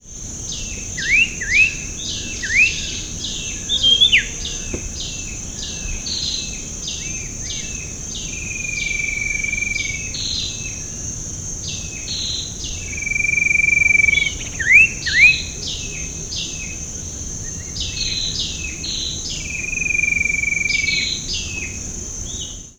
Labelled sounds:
Common Iora (Aegithina tiphia)
- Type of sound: call, song
- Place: Tambon Pak Nam, Amphoe Mueang Krabi, Chang Wat Krabi, Thailand
- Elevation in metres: 10
- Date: 1990-05-07